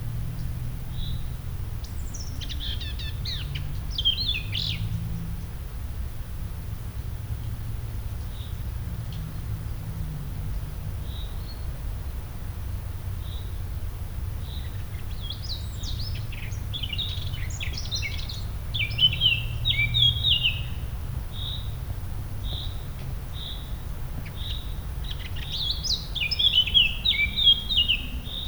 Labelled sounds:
Eurasian Blackcap (Sylvia atricapilla)
- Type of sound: song